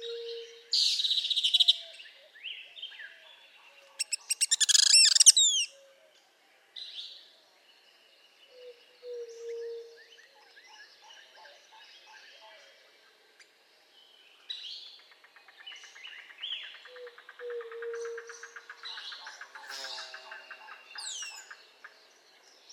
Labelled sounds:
Thick-billed Kingbird (Tyrannus crassirostris)
- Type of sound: call